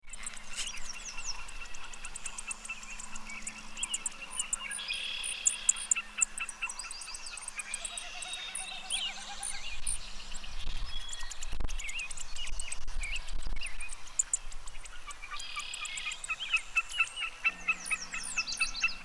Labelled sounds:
Clay-colored Sparrow (Spizella pallida)
- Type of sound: call
- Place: 3 km south of Fishing Lake, Saskatchewan, Canada
- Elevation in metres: 550
- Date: 2013-05-19 08:00
- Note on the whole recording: Calls in interaction between 2 individuals